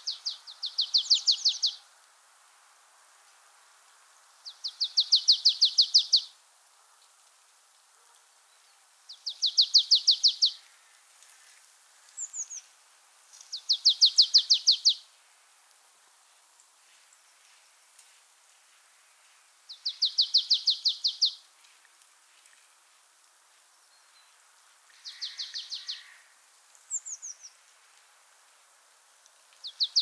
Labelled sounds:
Marsh Tit (Poecile palustris)